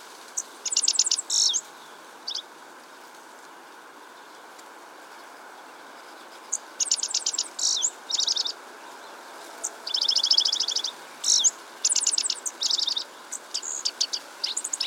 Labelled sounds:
Dark-eyed Junco (Junco hyemalis)
- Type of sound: song